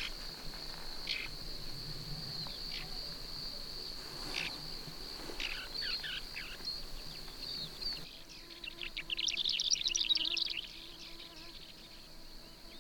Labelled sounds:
Mediterranean Short-toed Lark (Alaudala rufescens)